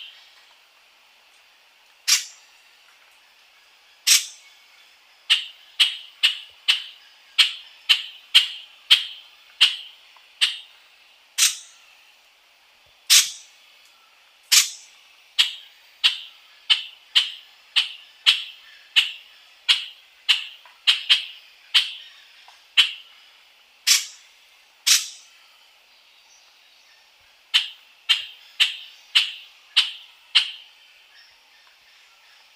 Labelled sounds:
Puff-throated Bulbul (Alophoixus pallidus)
- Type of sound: call